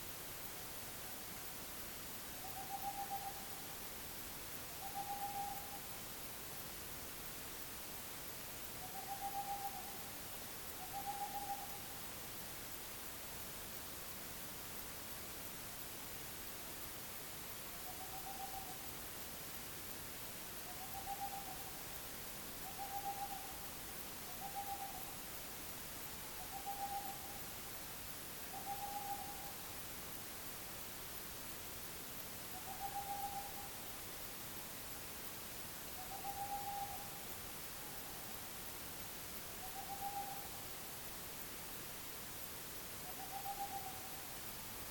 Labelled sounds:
Boreal Owl (Aegolius funereus)